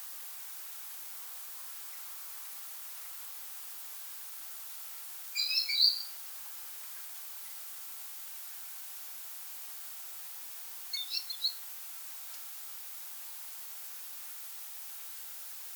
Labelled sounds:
Green Sandpiper (Tringa ochropus)
- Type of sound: flight call, nocturnal flight call
- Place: Ida Gerhard, Netherlands
- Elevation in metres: 10
- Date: 2020-08-04 03:27